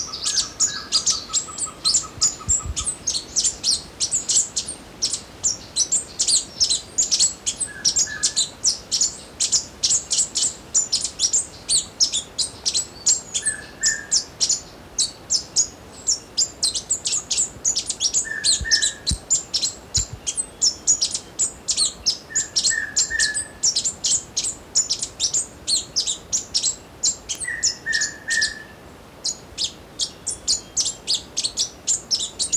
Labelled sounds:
Plushcap (Catamblyrhynchus diadema)
- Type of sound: song